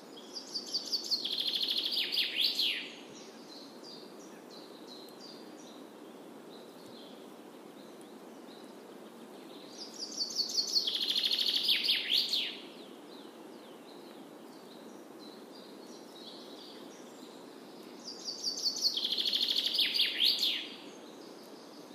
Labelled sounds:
Common Chaffinch (Fringilla coelebs)
- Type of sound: song